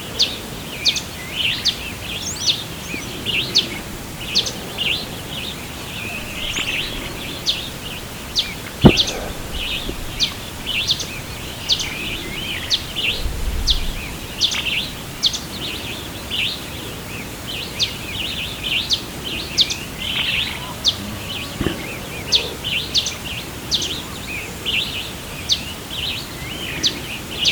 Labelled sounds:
Chilean Elaenia (Elaenia chilensis)
- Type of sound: dawn song